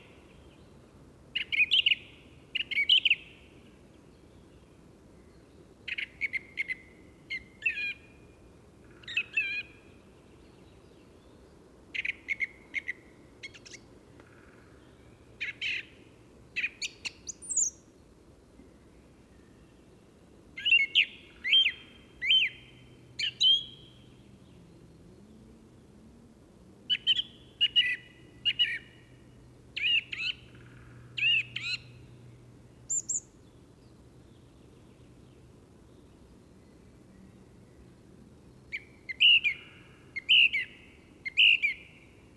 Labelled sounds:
Song Thrush (Turdus philomelos)
- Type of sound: song